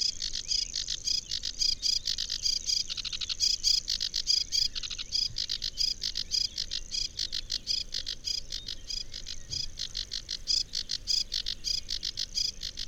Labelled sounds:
Sedge Warbler (Acrocephalus schoenobaenus)
- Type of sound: song